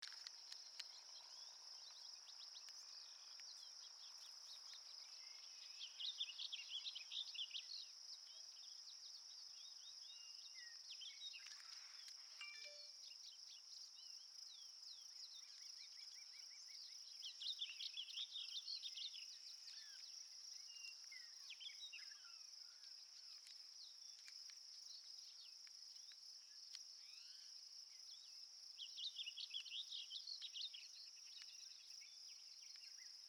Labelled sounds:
Blue Grosbeak (Passerina caerulea)
- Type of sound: song
- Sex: male
- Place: Fort Collins, Larimer County, Colorado, United States
- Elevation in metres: 1600
- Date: 2016-06-12 08:20
- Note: Hillside (lower foothills) with scrub vegetation (mountain mahogany) and scattered pines. Recording filtered for clarity. Age of this bird was SY by plumage (mixed brown and blue feathers)